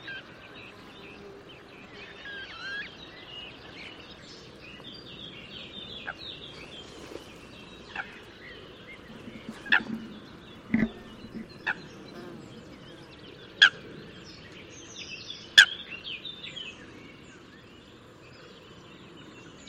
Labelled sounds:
Eurasian Coot (Fulica atra)
- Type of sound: call